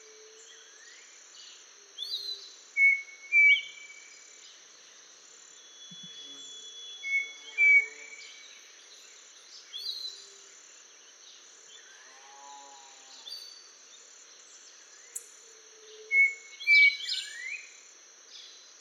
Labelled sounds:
Striped Cuckoo (Tapera naevia)
- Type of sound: song